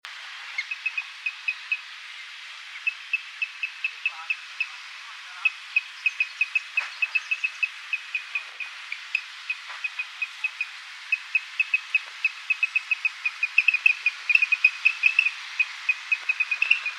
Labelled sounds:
Olive Bee-eater (Merops superciliosus)
- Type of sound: call
- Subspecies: superciliosus
- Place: Roadside pools S of Ifaty, Toliara Prov., Madagascar
- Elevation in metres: 50
- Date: 2010-11-05 13:35